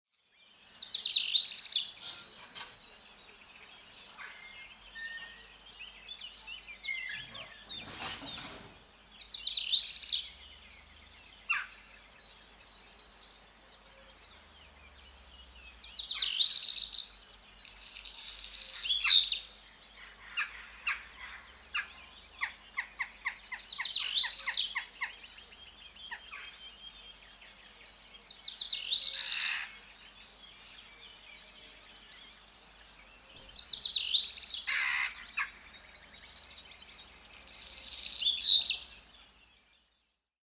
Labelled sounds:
Black Redstart (Phoenicurus ochruros)
- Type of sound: song
- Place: Cordes-sur-Ciel, Tarn, Occitanie, France
- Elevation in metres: 280
- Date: 2022-05-25 07:50